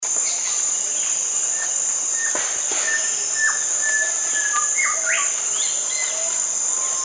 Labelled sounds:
Black-chinned Whistler (Pachycephala mentalis)
- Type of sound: song
- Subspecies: mentalis
- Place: Central Weda, Central Halmahera Regency, North Maluku, Indonesia
- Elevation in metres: 100
- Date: 2016-10-12 07:30